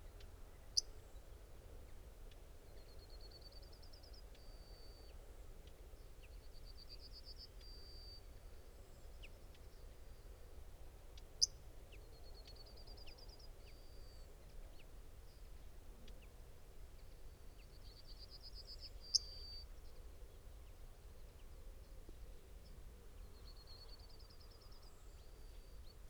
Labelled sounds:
Corn Bunting (Emberiza calandra)
- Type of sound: call